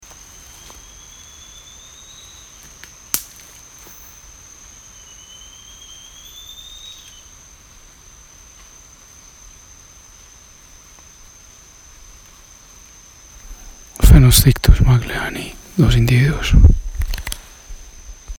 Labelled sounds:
Ocellated Antbird (Phaenostictus mcleannani)
- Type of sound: song
- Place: Carepa, Antioquia-Finca la Alborada, Colombia
- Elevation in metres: 850
- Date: 2018-02-08 09:00